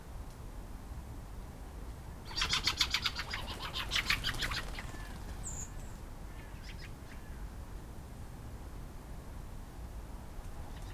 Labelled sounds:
Fieldfare (Turdus pilaris)
- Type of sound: call
- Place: Ryedale District (near West Lutton), North Yorkshire, England, United Kingdom
- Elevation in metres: 100
- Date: 2016-12-09 07:41
- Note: Fieldfare call ... not filtered ... open lavalier mics clipped to bush ... background noise ... time edited